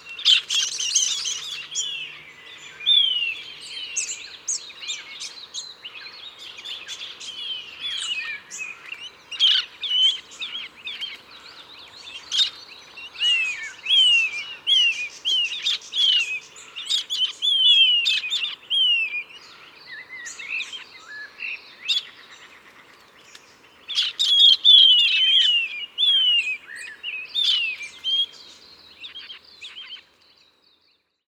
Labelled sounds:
Shining Bronze Cuckoo (Chrysococcyx lucidus)
- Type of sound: call